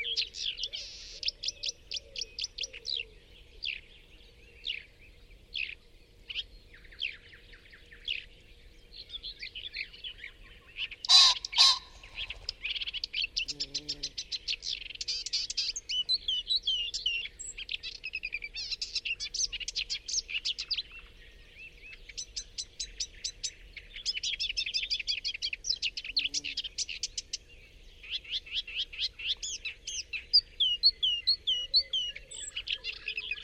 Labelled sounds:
Marsh Warbler (Acrocephalus palustris)
- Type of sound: song